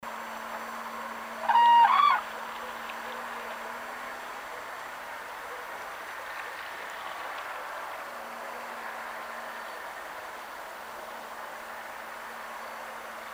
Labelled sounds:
Black-necked Crane (Grus nigricollis)
- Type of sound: call
- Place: Phobjika Valley, Wangdu Phodrang, Bhutan
- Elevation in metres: 2900
- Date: 2019-11-10 17:41
- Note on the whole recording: These are two mature birds and one immature bird, standing in a field towards but not at the roost. Separated from the main flock. Presumably, one hears the male call first with a deeper sound, and often the female responds with a similar call at a higher pitch. I do not think the immature bird is heard in this recording. By now it is already rather dark, and very few other birds still vocalize. Perhaps a far away away oriental turtle dove